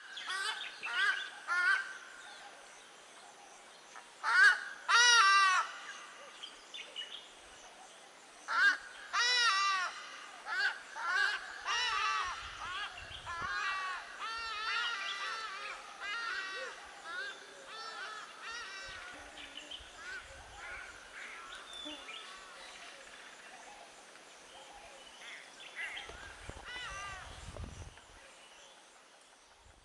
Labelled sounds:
Hadada Ibis (Bostrychia hagedash)
- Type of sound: call
- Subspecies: brevirostris
- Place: Wassadou, Tambacounda, Senegal
- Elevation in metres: 10
- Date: 2018-06-16 08:00
- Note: Two birds flying over the Gambia river